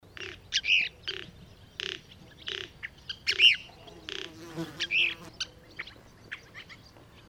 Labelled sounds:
Greater Roadrunner (Geococcyx californianus)
- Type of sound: bill rattle (rapid series)
- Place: Rodeo, Hidalgo County, New Mexico, United States
- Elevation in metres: 1200
- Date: 2013-08-21 07:55